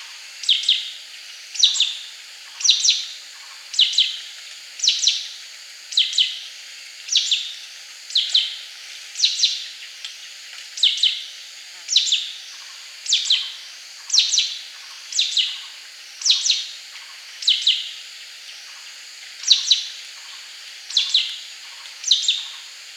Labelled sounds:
Mountain Bulbul (Ixos mcclellandii)
- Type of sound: call